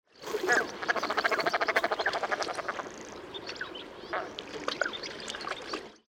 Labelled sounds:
Common Shelduck (Tadorna tadorna)
- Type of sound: call
- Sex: female
- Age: adult
- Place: Półwysep Helski, Poland
- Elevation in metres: 0
- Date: 2020-06-11 18:00
- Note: female and male in the background